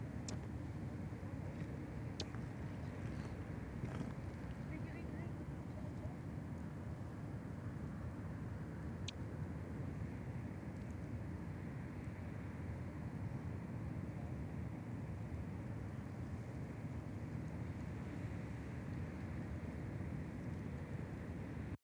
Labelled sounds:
Dusky Warbler (Phylloscopus fuscatus)
- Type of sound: alarm call, call
- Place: Schoorl, Bergen, Noord-Holland, Netherlands
- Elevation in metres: 10
- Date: 2020-10-18 15:30
- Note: In buckthorn nearby sea. Handful of twitchers